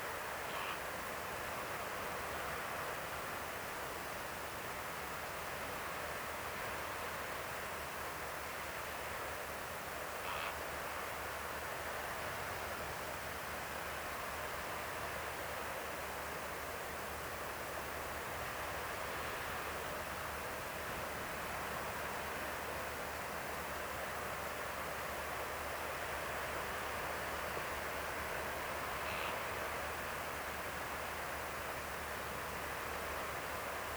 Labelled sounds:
Greater Flamingo (Phoenicopterus roseus)
- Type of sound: call, nocturnal flight call
- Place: Arrondissement d'Arles (near Arles), Bouches-du-Rhone, Provence-Alpes-Côte d'Azur, France
- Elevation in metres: 0
- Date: 2022-04-06 05:00